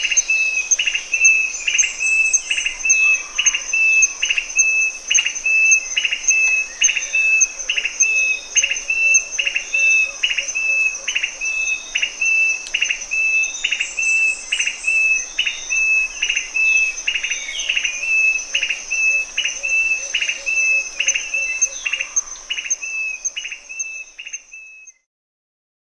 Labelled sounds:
Trilling Tailorbird (Orthotomus chloronotus)
- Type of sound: song